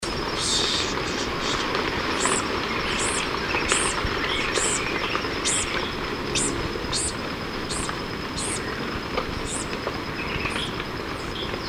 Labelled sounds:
Silver-throated Tanager (Tangara icterocephala)
- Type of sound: begging call
- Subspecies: icterocephala
- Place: PM Ecuador Guayas: 13.5 km N Salanguillo
- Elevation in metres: 620
- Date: 1992-07-18